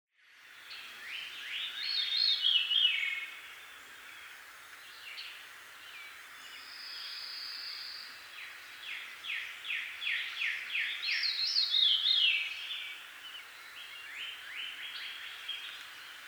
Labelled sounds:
Veery (Catharus fuscescens)
- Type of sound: song
- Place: Scarborough Marsh, Cumberland Co., Maine, United States
- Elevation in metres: 0
- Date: 2012-05-19 07:00
- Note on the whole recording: deciduous woodland by the marsh